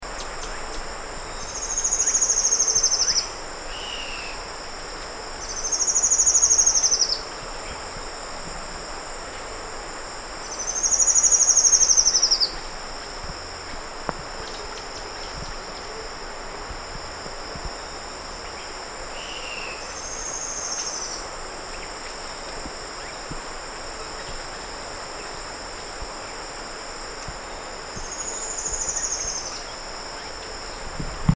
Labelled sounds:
Rufous-backed Stipplethroat (Epinecrophylla haematonota)
- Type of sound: song
- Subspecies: haematonota
- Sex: male
- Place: Mâncio Lima, State of Acre, Brazil
- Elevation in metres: 360
- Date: 2019-05-13 07:30